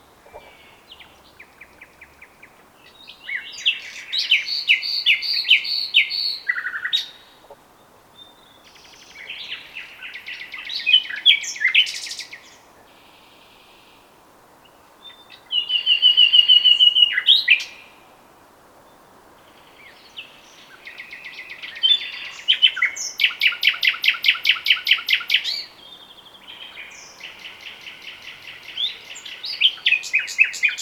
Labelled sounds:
Common Nightingale (Luscinia megarhynchos)
- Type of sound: song